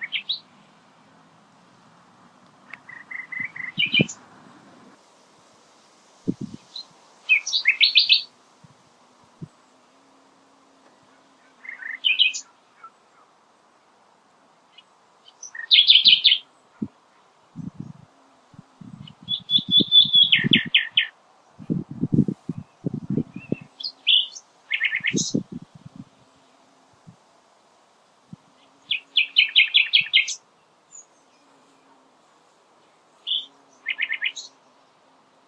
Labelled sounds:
Common Nightingale (Luscinia megarhynchos)
- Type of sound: song